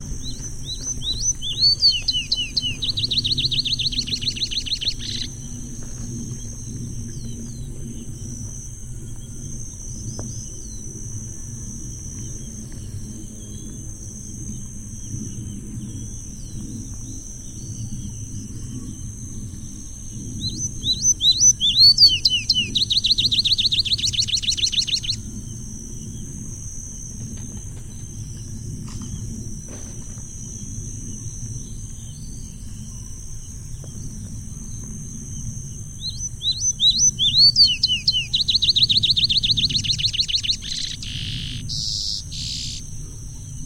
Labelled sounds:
Morelet's Seedeater (Sporophila morelleti)
- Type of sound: song
- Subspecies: morelleti
- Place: Soteapan, Veracruz, Mexico
- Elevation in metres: 650
- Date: 2017-06-27 09:00